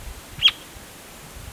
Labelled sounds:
Semipalmated Plover (Charadrius semipalmatus)
- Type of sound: call
- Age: adult
- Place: Roche Moutonnee, North Slope, Alaska, United States
- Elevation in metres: 800
- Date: 2023-05-21 07:00